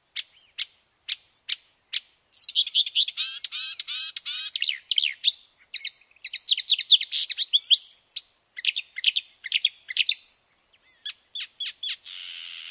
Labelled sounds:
Marsh Warbler (Acrocephalus palustris)